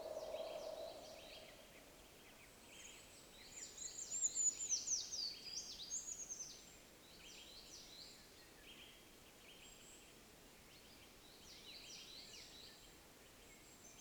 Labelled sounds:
Eurasian Treecreeper (Certhia familiaris)
- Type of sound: song